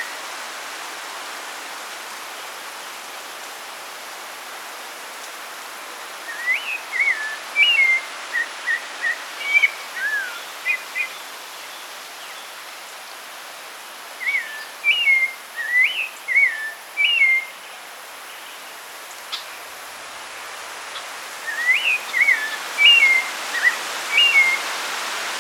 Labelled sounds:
Clay-colored Thrush (Turdus grayi)